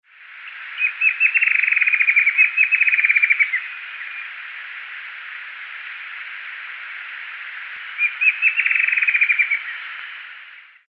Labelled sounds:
Rufous-margined Antwren (Herpsilochmus rufimarginatus)
- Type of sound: song
- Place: Yacutinga Lodge, Misiones, Argentina
- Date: 2005-08-14